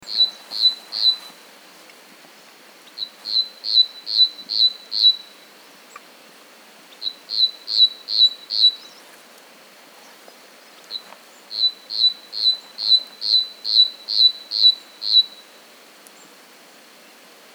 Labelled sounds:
Javan Bush Warbler (Locustella montis)
- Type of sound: song
- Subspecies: timorensis
- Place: Alor: east of Mainang, East Nusa Tenggara, Indonesia
- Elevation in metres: 1000
- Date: 2013-10-20 07:25